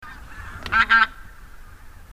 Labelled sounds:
Tundra Bean Goose (Anser serrirostris)
- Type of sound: flight call
- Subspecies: rossicus
- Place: Bosse (near Frankenfeld), Aller, Niedersachsen, Germany
- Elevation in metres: 20
- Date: 2010-02-14 10:00
- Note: Recording Equipment: Telinga Pro7 + Tascam HDP2